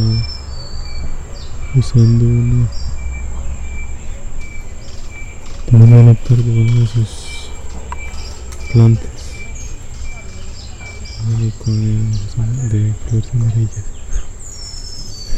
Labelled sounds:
Scaly-breasted Hummingbird (Phaeochroa cuvierii)
- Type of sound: song